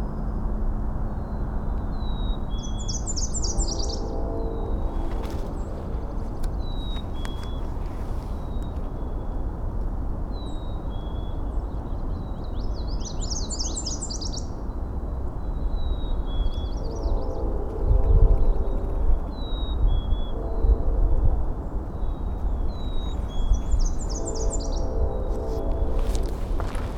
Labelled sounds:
Nashville Warbler (Leiothlypis ruficapilla)
- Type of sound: song